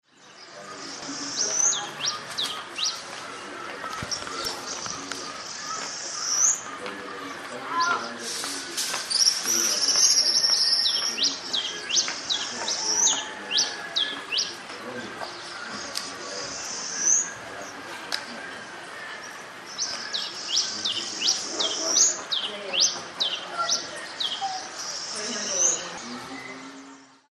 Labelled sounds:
Red Pileated Finch (Coryphospingus cucullatus)
- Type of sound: song
- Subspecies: fargoi
- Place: 28 de mayo, Yacuambi, Zamora-Chinchipe, Ecuador
- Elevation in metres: 1100
- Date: 2015-05-22 07:00